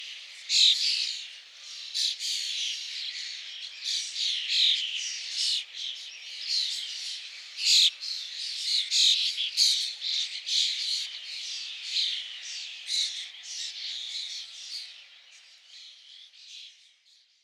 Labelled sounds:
Common Starling (Sturnus vulgaris)
- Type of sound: interaction calls
- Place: Arrondissement de Montbard (near Chassey), Côte-d'Or, Bourgogne-Franche-Comté, France
- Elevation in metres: 320
- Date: 2023-05-27 07:30
- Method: in the hand